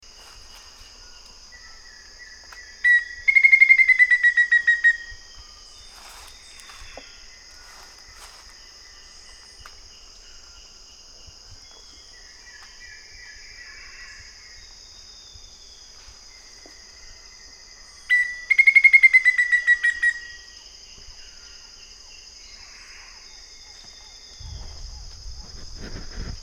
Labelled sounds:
Black-faced Antthrush (Formicarius analis)
- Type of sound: song
- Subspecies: analis
- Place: Ramal do Noca, Rio Branco, Acre, Brazil
- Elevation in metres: 200
- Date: 2018-08-08 08:00